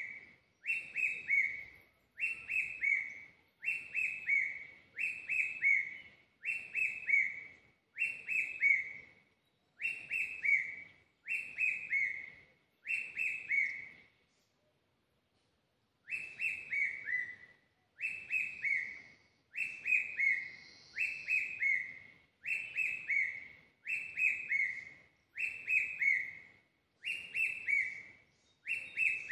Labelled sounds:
Barred Long-tailed Cuckoo (Cercococcyx montanus)
- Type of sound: song